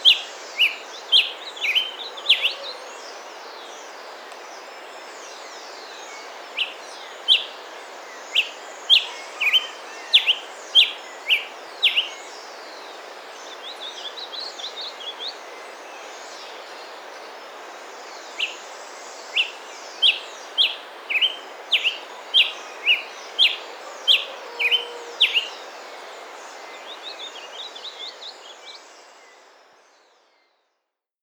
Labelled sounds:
Tooth-billed Tanager (Piranga lutea)
- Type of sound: dawn song